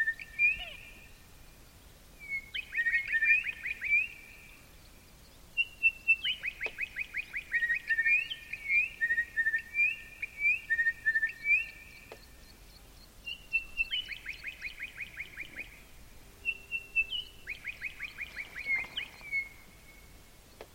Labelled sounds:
Bokmakierie (Telophorus zeylonus)
- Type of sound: song